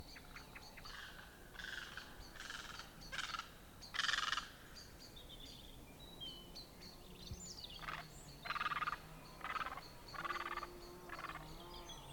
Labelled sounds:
Great Egret (Ardea alba)
- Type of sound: flight call
- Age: adult
- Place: Trunvel, Tréogat, Finistere, Brittany, France
- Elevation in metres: 0
- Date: 2022-03-04 20:23